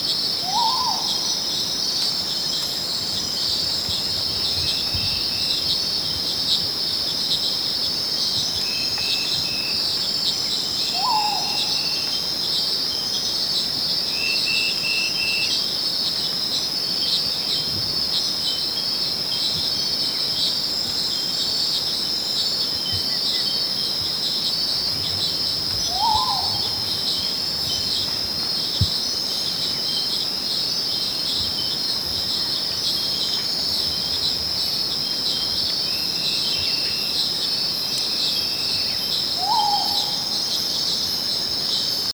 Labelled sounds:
Spectacled Owl (Pulsatrix perspicillata)
- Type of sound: call